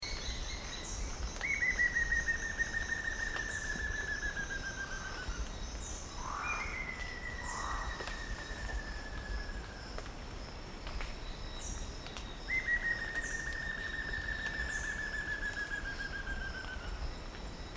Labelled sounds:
Brown-headed Paradise Kingfisher (Tanysiptera danae)
- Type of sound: song
- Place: Varirata National Park, Central Province, Papua New Guinea
- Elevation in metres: 750
- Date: 1996-08-19 09:00
- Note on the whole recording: Reference: NG6-7: 1:29:00-1:32:20